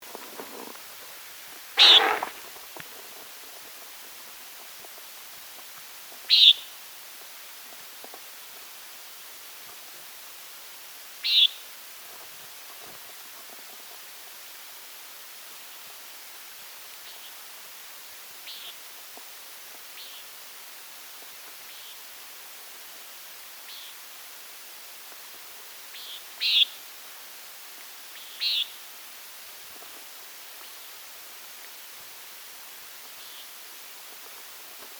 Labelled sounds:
Common Nighthawk (Chordeiles minor)
- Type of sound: call, flight call
- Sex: male
- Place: Ely, White Pine County, Nevada, United States
- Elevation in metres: 1800
- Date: 2018-06-08 08:00
- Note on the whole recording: Calls and wing whistle dive display sound from about 40-150ft away